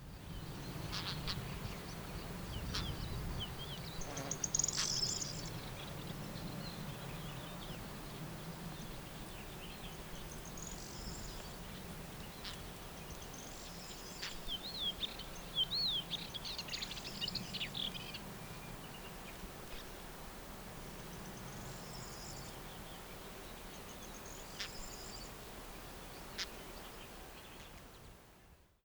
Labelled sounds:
Western Black-eared Wheatear (Oenanthe hispanica)
- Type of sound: alarm call
- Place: Hammam Bourguiba, Ain Draham, Jendouba, Tunisia
- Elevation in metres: 190
- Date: 2015-05-14 11:00